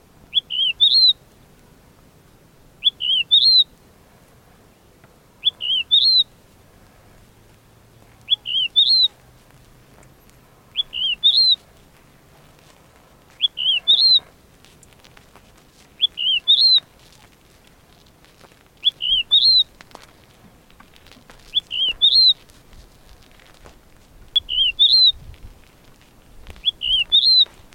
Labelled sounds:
Rufous-naped Lark (Mirafra africana)
- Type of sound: song
- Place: Nairobi National Park, Kenya
- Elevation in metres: 1500
- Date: 2017-04-16 11:00